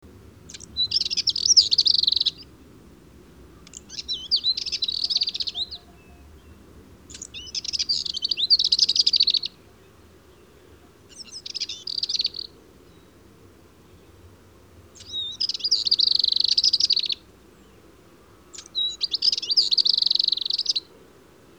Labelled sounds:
Marmora's Warbler (Curruca sarda)
- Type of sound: song
- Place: Partinello, Corse-du-Sud, Corsica, France
- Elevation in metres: 300
- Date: 2001-03-27 13:00